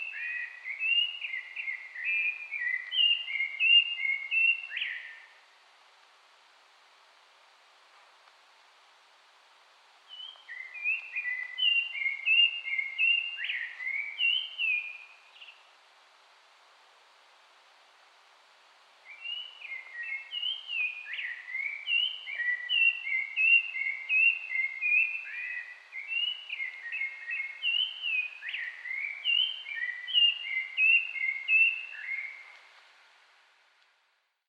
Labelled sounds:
Rufous-bellied Thrush (Turdus rufiventris)
- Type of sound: song